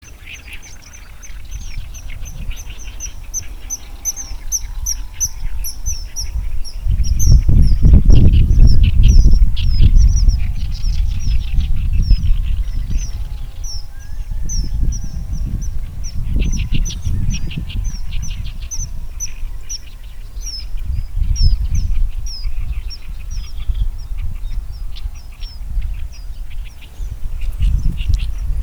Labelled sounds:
Common Kingfisher (Alcedo atthis)
- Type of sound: flight call
- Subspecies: bengalensis
- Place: Khasan, Khasanskiy rayon, Primorskiy kray, Russian Federation
- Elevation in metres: 30
- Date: 2015-05-27 14:30